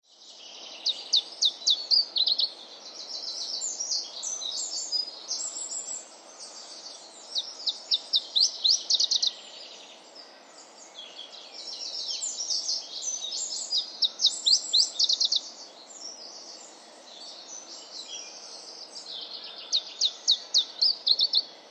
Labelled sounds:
Iberian Chiffchaff (Phylloscopus ibericus)
- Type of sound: song
- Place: Sisalde, Ames, A Coruña, Galicia, Spain
- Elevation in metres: 30
- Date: 2022-03-05 11:00
- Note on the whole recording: HPF 900 Hz